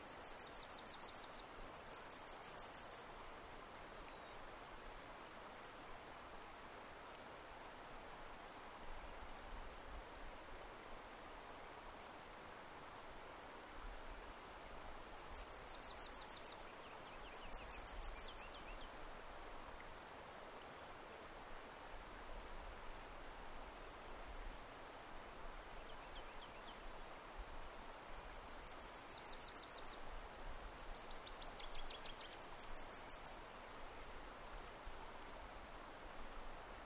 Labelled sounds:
Blackpoll Warbler (Setophaga striata)
- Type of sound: song
- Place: Nutuvukti Lake South, Alaska, United States
- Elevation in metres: 218
- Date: 2014-06-11